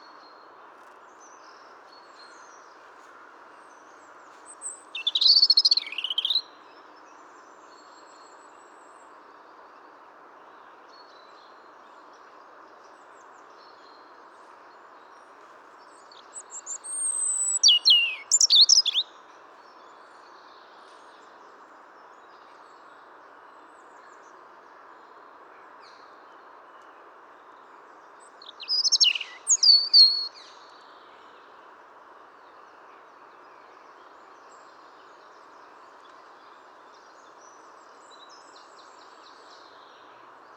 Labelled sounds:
European Robin (Erithacus rubecula)
- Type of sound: song